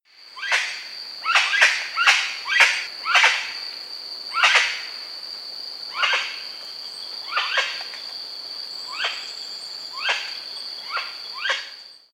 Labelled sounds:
Colombian Chachalaca (Ortalis columbiana)
- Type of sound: call
- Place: Bosque Guayabito, Amalfi, Antioquia, Colombia
- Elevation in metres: 1785
- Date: 2006-05-10
- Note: Recording archived at **IAvH-BSA19681*